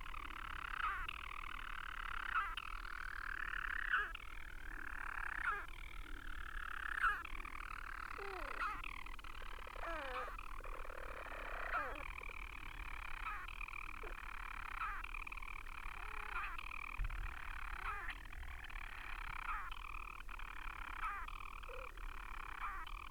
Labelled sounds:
European Storm Petrel (Hydrobates pelagicus)
- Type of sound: song